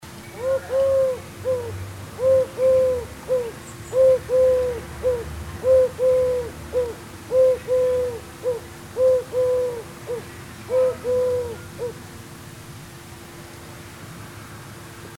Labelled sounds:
Eurasian Collared Dove (Streptopelia decaocto)
- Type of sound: song
- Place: Nallier, Pays de la Loire, France
- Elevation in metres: 10
- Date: 2010-07-13 16:45